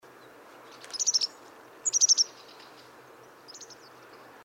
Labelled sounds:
European Serin (Serinus serinus)
- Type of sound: flight call
- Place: Bellaguarda, Les Garrigues, Catalunya, Spain
- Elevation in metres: 650
- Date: 2019-03-24 08:30